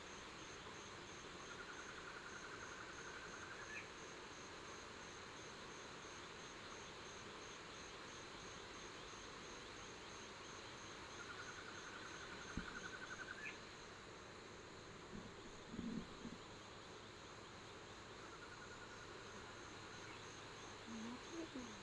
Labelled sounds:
Black-crowned Antshrike (Thamnophilus atrinucha)
- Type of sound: song
- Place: Falán, Tolima, Colombia
- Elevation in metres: 595
- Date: 2018-08-07 06:50
- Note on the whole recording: Vista de dos individuos (hembra y macho) en el borde de un fragmento de bosque joven en la zona de vida de bosque seco tropical en el departamento del Tolima, municipio de Falan, Hacienda San Felipe. La observacion se hizo durante la temporada seca en una manana despejada. El canto corresponde al macho